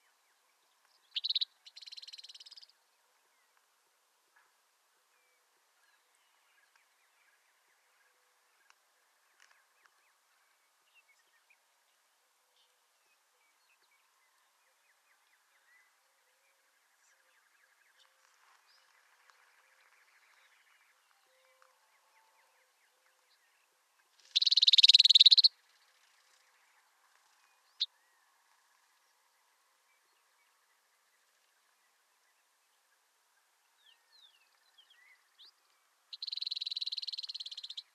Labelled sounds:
Western Meadowlark (Sturnella neglecta)